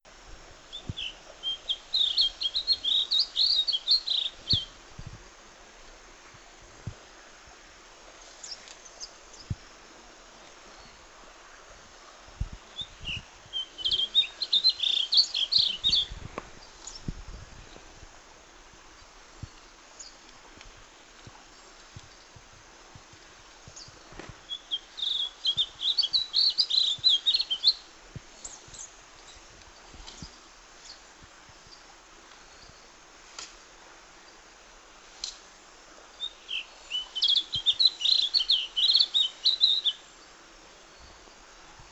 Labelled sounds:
Turquoise Flycatcher (Eumyias panayensis)
- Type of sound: song
- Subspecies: septentrionalis
- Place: Sulawesi; Lore Lindu NP, above Anaso, Indonesia
- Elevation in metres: 1400
- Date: 2010-08-20 07:00